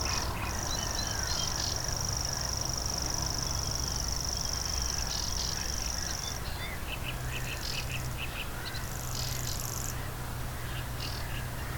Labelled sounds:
Common Grasshopper Warbler (Locustella naevia)
- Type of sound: song